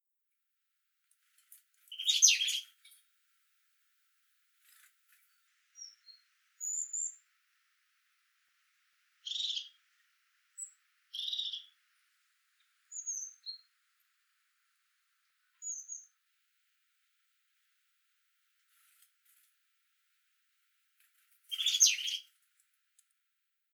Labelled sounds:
European Crested Tit (Lophophanes cristatus)
- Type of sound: call, flight noises
- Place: Essen-Werden, Ruhrgebiet, Nordrhein-Westfalen, Germany
- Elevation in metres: 110
- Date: 2015-10-01 16:04